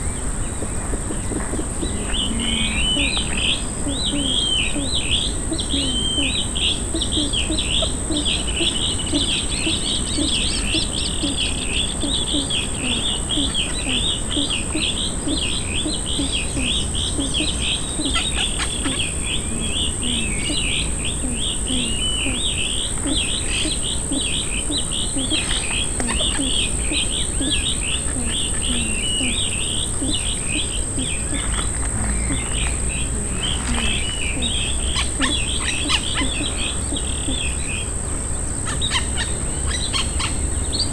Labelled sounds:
Plumbeous Rail (Pardirallus sanguinolentus)
- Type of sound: duet, song
- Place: Bosque de los Constituyentes, Rosario, Argentina
- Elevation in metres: 20
- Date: 2024-02-11 11:38